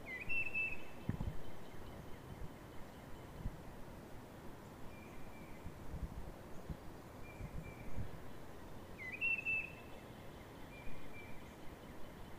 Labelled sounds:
Tufted Titmouse (Baeolophus bicolor)